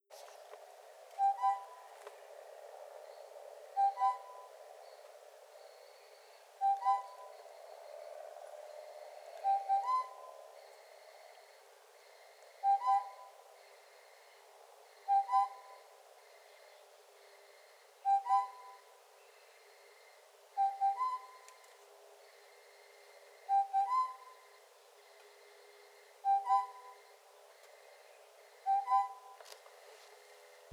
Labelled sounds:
Tropical Boubou (Laniarius major)
- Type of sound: duet, song
- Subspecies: ambiguus
- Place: Entrance road, Nairobi National Park, Nairobi County, Kenya
- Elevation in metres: 1700
- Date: 2023-01-17 07:44
- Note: Two birds calling in forest section between main gate and Ngaloman Dam. Noise below 400 kHz removed using Audacity